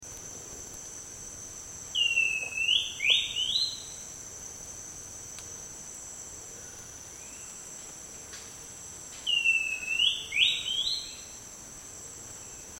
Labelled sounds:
Russet-winged Schiffornis (Schiffornis stenorhyncha)
- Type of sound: call
- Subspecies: panamensis
- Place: Cerro Pirre trail, Darien Province, Panama
- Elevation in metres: 650
- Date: 2010-01-01 7:00
- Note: Completely unresponsive to recordings of other subspecies